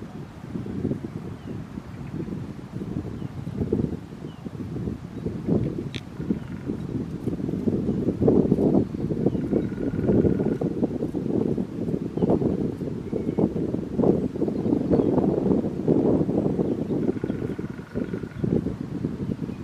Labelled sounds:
Lesser Spotted Woodpecker (Dryobates minor)